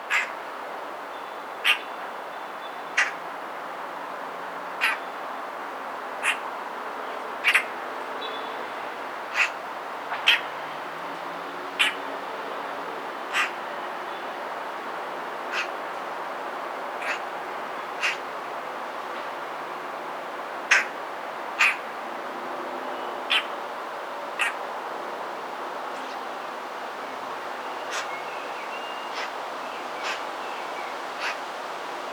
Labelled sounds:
Eurasian Magpie (Pica pica)
- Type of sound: call
- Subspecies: pica
- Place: Paris, Paris, Île-de-France, France
- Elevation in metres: 40
- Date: 2019-05-27 12:00
- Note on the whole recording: Bird lacking all its rectrices, complaining about life (presumably) from a tree at the entrance of a cemetery next to major traffic. Background noises: traffic, emergency vehicle sirens Distance: <3m Equipment: Tascam DR-100mkIII + Sennheiser ME66/K6 + Rycote Windjammer Edits: -12dB high pass filter at 500Hz